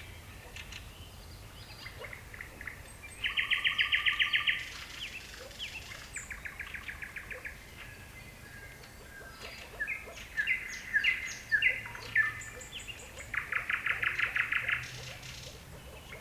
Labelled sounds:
Thrush Nightingale (Luscinia luscinia)